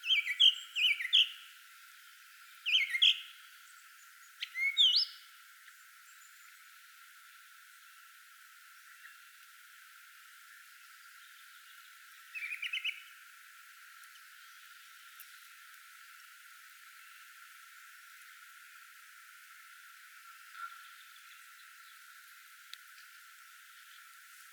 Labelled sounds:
Song Thrush (Turdus philomelos)
- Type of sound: song